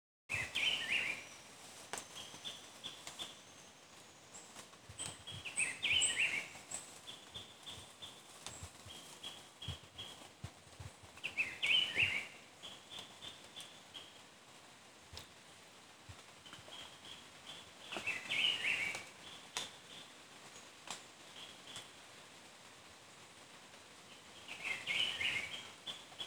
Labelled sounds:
Rufous-browed Peppershrike (Cyclarhis gujanensis)
- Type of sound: song
- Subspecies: subflavescens
- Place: Sendero los Quetzales (Cerro Punta side), Panama
- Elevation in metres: 2300
- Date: 2020-11-02 11:30